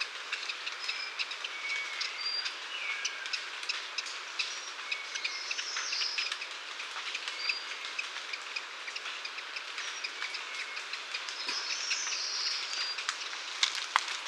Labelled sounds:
Black-crowned Fulvetta (Schoeniparus klossi)